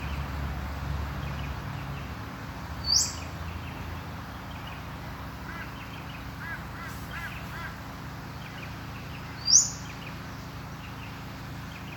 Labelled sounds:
Australian Golden Whistler (Pachycephala pectoralis)
- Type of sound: call
- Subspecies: pectoralis
- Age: adult
- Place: Aspley, Brisbane City, Queensland, Australia
- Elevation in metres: 30
- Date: 2021-04-14 12:56
- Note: rising "seep" note